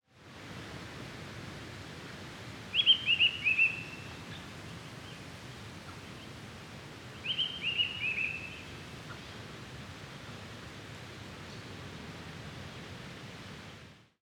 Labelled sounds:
White-browed Babbler (Pomatostomus superciliosus)
- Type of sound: song
- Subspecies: gilgandra
- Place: The Pilliga, New South Wales, Australia
- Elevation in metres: 320
- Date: 2020-06-27 15:00